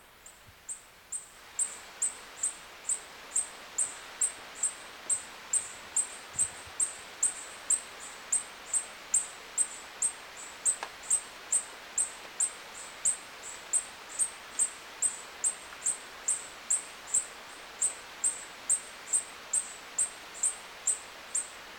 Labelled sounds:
Tawny-bellied Hermit (Phaethornis syrmatophorus)
- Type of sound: call, song
- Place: Reserva Natural Cerro El Ingles, Valle del Cauca, Colombia
- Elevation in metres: 2100
- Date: 2011-03-14 06:30
- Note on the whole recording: Ref: OHM72B 0531. Tres individuos en lek, vegetación n enmarañada del sotobosque cerca al borde de bosque, a 10m del mic. Bosque montano. Camino hacia La Florida. Vocalización Natural. Grabaciones junto con Diego Gomez Hoyos